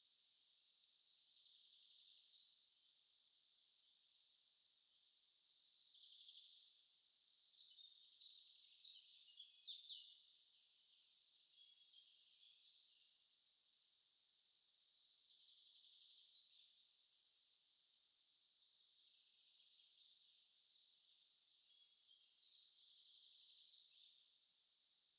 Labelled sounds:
Common Firecrest (Regulus ignicapilla)
- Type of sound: call